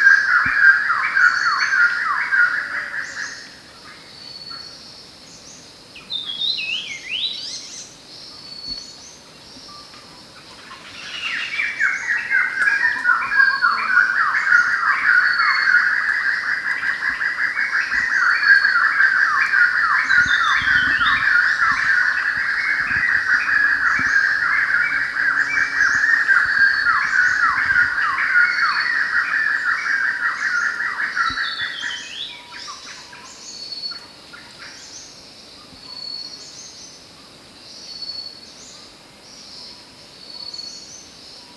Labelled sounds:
Black-hooded Laughingthrush (Garrulax milleti)
- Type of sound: song